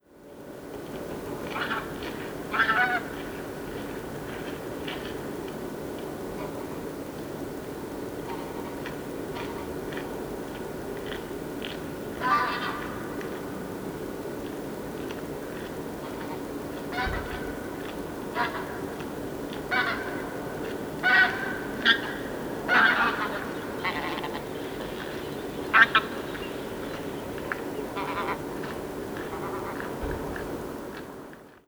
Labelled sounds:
Greylag Goose (Anser anser)
- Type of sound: flight call
- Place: Uppsala, Uppsala, Uppsala län, Sweden
- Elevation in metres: 30
- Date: 2022-03-11 22:45